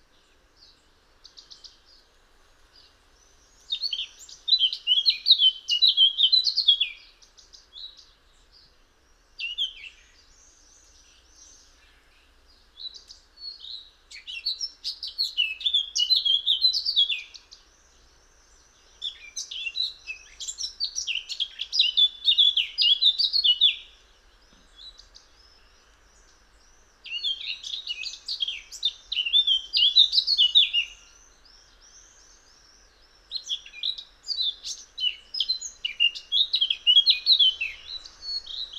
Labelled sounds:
Eurasian Blackcap (Sylvia atricapilla)
- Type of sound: song